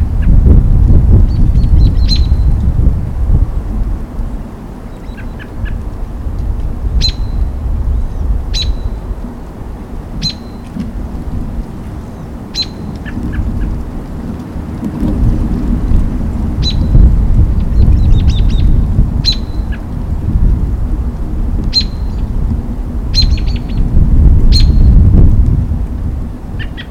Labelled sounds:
American Robin (Turdus migratorius)
- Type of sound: call